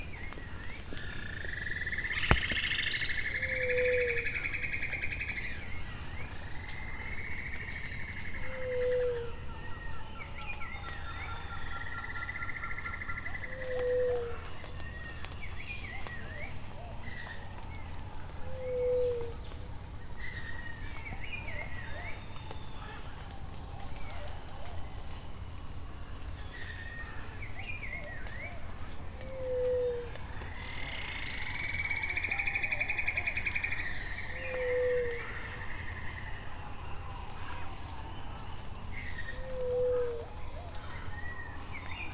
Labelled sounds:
Cinnamon-throated Woodcreeper (Dendrexetastes rufigula)
- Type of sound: song
- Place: Peru CICRA, Madre de Dios, PE, Bolivia
- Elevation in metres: 350
- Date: 2006-08-26 06:30